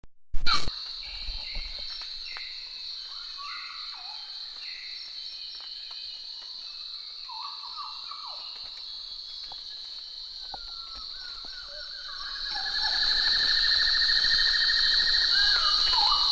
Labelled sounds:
Hooded Butcherbird (Cracticus cassicus)
- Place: Waigeo Selatan, Raja Ampat Regency, West Papua, Indonesia
- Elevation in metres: 20
- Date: 2022-10-19 08:00